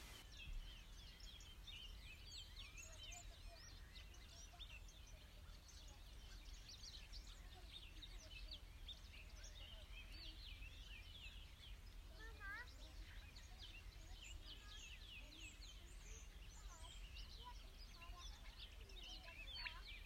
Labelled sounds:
Common Quail (Coturnix coturnix)
- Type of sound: song
- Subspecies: conturbans
- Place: Terceira Island, Açores, Portugal
- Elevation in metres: 100
- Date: 2019-08-13 10:30